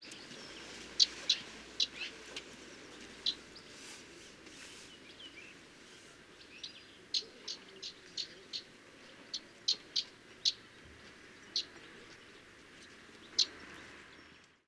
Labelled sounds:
Eurasian Crag Martin (Ptyonoprogne rupestris)
- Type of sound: call
- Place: PN de Monfrague, Extremadura, Spain
- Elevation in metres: 280
- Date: 2013-04-06 11:33
- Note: Call from breeding birds